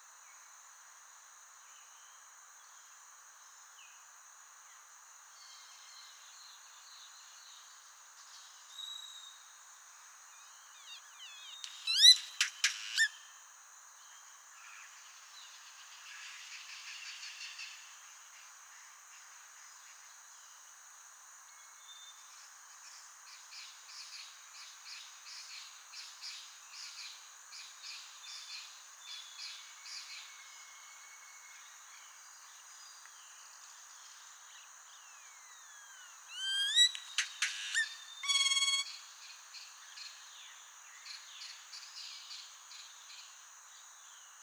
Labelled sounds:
Great-tailed Grackle (Quiscalus mexicanus)
- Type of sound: song